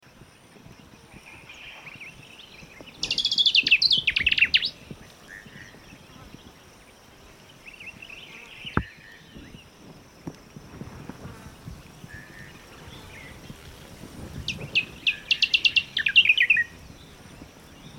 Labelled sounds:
Moustached Grass Warbler (Melocichla mentalis)
- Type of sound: song
- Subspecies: amauroura
- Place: Del Monte Estate (south), Thika, Kenya
- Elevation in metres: 1400
- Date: 2016-11-05 12:10